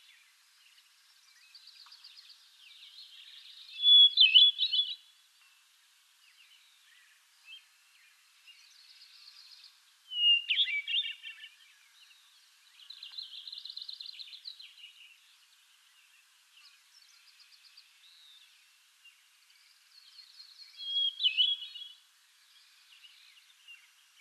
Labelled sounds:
Hermit Thrush (Catharus guttatus)
- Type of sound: song